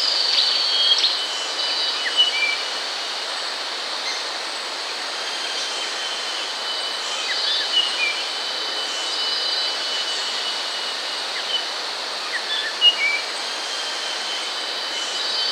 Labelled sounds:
Spotted Fantail (Rhipidura perlata)